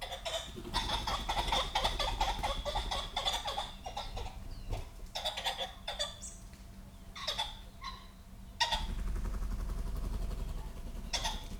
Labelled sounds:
Common Pheasant (Phasianus colchicus)